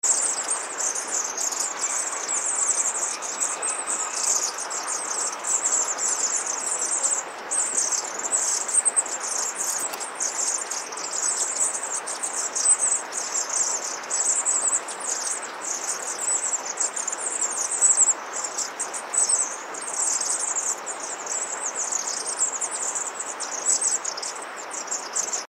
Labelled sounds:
Black-throated Bushtit (Aegithalos concinnus)
- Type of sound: call
- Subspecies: iredalei
- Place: Wangdue Valley, Bhutan
- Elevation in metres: 1800
- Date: 2012-11-08 10:30
- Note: A large group of birds moving with some Yuhinas in open foliage next to the road